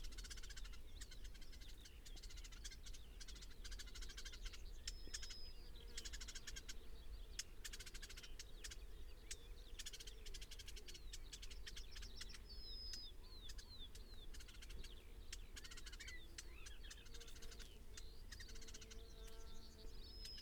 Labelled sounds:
Lesser Whitethroat (Curruca curruca)
- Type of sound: call, song
- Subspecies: curruca
- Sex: male
- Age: adult
- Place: Ryedale District (near West Lutton), North Yorkshire, England, United Kingdom
- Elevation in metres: 100
- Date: 2020-05-25 08:09
- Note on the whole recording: Lesser whitethroat call ... song ... dpa 4060s in parabolic to MixPre3 ... not edited ... background noise